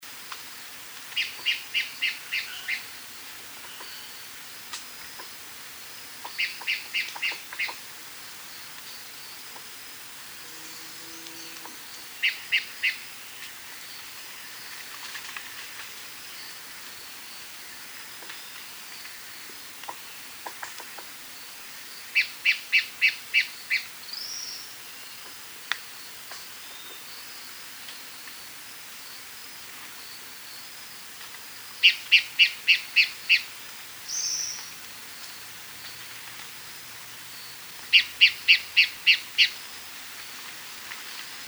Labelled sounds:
Fuscous Flycatcher (Cnemotriccus fuscatus)
- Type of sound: call
- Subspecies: fuscatus
- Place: Reserva Biológica de Sooretama, ES, Brazil
- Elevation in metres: 60
- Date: 1999-04-28 07:10
- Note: humid lowland forest edge